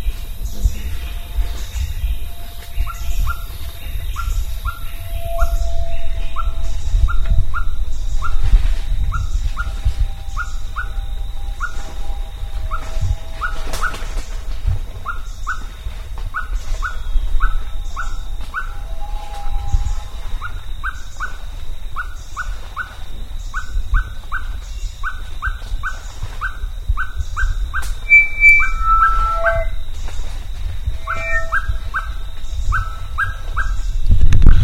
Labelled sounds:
Blackish Tapaculo (Scytalopus latrans)
- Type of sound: song